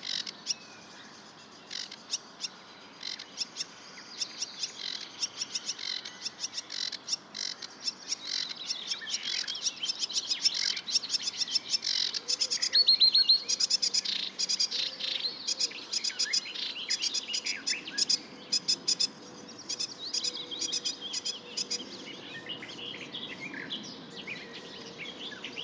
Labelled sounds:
Sedge Warbler (Acrocephalus schoenobaenus)
- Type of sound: song